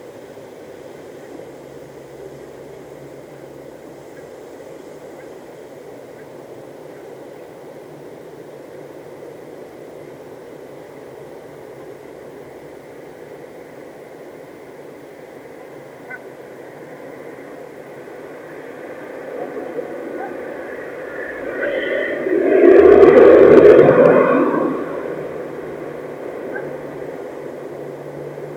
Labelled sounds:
Barnacle Goose (Branta leucopsis)
- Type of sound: call, flight call, nocturnal flight call
- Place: Great Britain (near Meppershall), Central Bedfordshire, England, United Kingdom
- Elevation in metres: 70
- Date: 2020-12-24 20:47
- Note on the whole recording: Recorder runs all night in garden. Audacity Noise Reduction applied. Very poor quality, and beware of loud car noise at approx 20 seconds if listening with headphones. Anser albifrons albifrons? Thank you, and Merry Christmas to all. Originally a mystery recording, but resolved through the forum